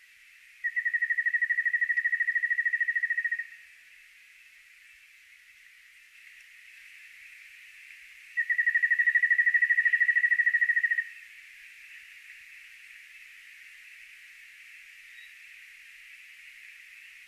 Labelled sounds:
Chestnut Antpitta (Grallaria blakei)